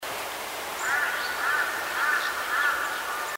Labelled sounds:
Large-billed Crow (Corvus macrorhynchos)
- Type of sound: call
- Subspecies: tibetosinensis
- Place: Paro, Bhutan
- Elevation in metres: 2400
- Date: 2012-11-02 08:00
- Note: Possible split as Himalayan Crow